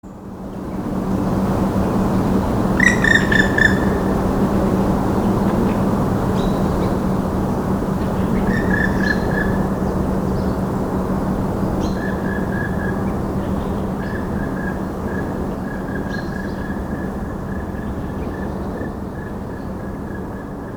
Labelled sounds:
Black Woodpecker (Dryocopus martius)
- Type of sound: flight call
- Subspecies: martius
- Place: Cheboksary, gorod Cheboksary, Chuvash Republic, Russian Federation
- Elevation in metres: 160
- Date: 2019-09-02 07:30